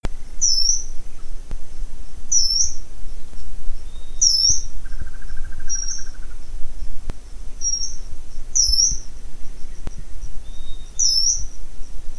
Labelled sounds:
Ochre-lored Flatbill (Tolmomyias flaviventris)
- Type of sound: song
- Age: adult
- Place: Santa Rita do Novo Destino, Goiás, Chácara Jayrson, Brazil
- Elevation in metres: 500
- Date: 2021-01-05 6:53